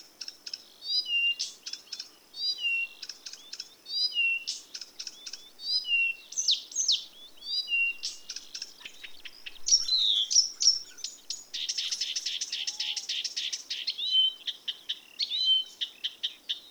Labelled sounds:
Blyth's Reed Warbler (Acrocephalus dumetorum)